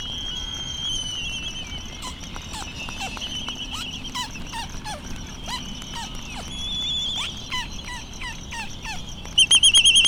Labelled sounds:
Laysan Albatross (Phoebastria immutabilis)